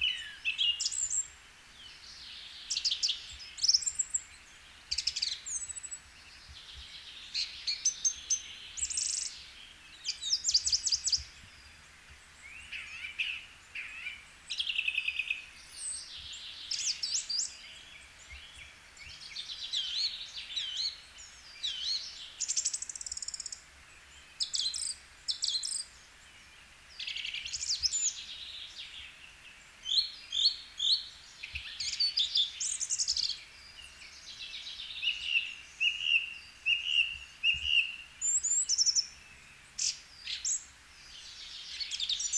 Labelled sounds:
Song Thrush (Turdus philomelos)
- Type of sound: song